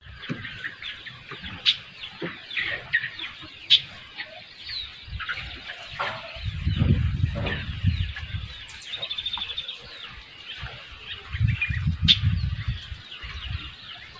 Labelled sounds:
Red-headed Weaver (Anaplectes rubriceps)
- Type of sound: call
- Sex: female
- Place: Mandegee farm, oloitoktok, Kenya
- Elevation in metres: 1500
- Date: 2020-10-28 8:10
- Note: two birds seen gleaning for insects